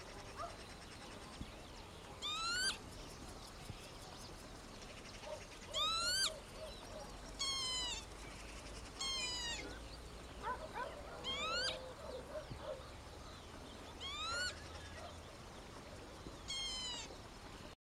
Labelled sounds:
Northern Lapwing (Vanellus vanellus)
- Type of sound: flight call